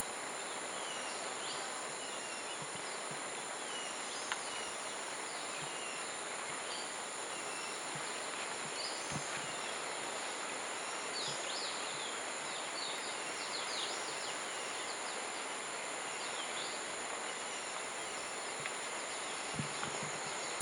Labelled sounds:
Cardinal Myzomela (Myzomela cardinalis)
- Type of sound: call
- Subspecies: cardinalis
- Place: Cook's Bay lower northern river plantation, Vanuatu
- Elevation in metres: 17
- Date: 2020-12-11 15:49